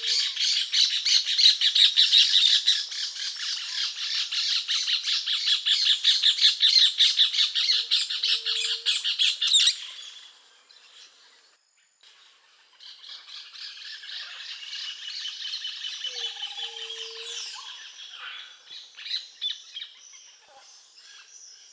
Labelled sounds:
Rufous Hornero (Furnarius rufus)